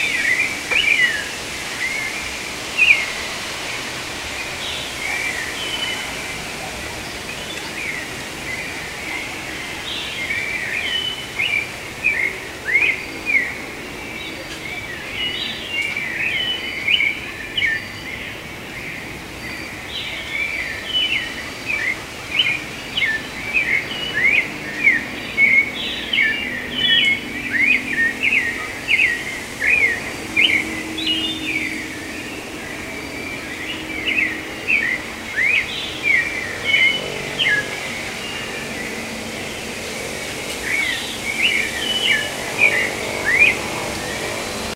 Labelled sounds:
Clay-colored Thrush (Turdus grayi)
- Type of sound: song